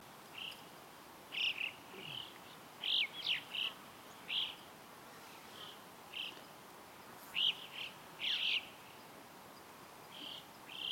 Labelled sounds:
Alpine Chough (Pyrrhocorax graculus)
- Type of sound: call, flight call
- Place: Lées-Athas, Pyrénées-Atlantiques, Nouvelle-Aquitaine, France
- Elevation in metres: 1500
- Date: 2020-07-25 13:00
- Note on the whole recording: Peaks, cliffs and alpine grasslands